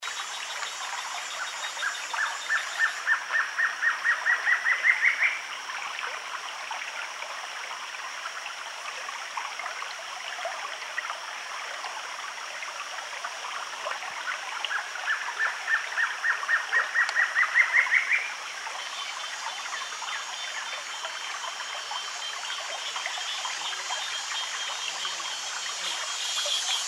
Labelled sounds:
Black-crested Antshrike (Sakesphorus canadensis)
- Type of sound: song
- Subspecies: intermedius
- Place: Colombia Finca La Pradera, Parroquia Remolinos, Municipio Puerto Lopez, Meta, Colombia
- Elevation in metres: 400
- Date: 2000-04-21